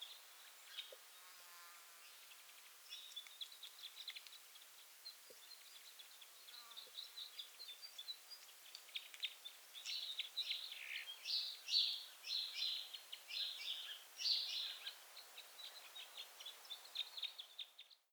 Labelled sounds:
Red Crossbill (Loxia curvirostra)
- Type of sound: call